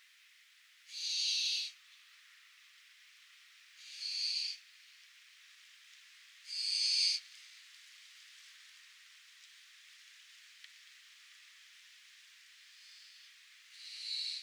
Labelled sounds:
Western Barn Owl (Tyto alba)